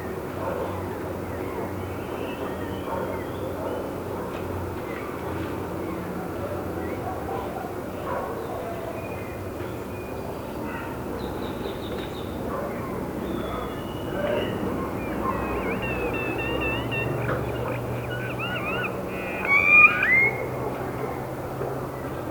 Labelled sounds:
Great-tailed Grackle (Quiscalus mexicanus)